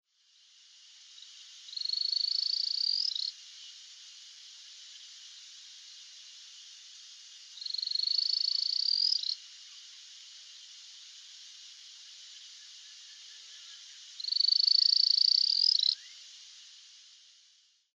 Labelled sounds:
Slender-billed Inezia (Inezia tenuirostris)
- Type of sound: Song
- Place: Aprox 20 km al W de la ciudad de Riohacha, Municipio Riohacha, La Guajira, Colombia
- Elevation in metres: 10
- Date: 2000-11-01